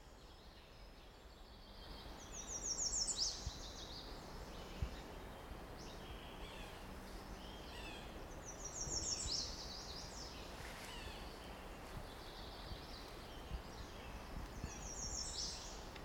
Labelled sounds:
American Redstart (Setophaga ruticilla)
- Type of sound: call, song
- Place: Williamson Lake, near Revelstoke, Columbia-Shuswap, British Columbia, Canada
- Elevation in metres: 460
- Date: 2017-05-31 13:00
- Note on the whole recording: I need help with ID please